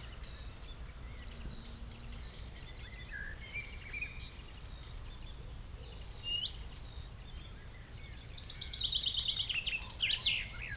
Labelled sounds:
Willow Warbler (Phylloscopus trochilus)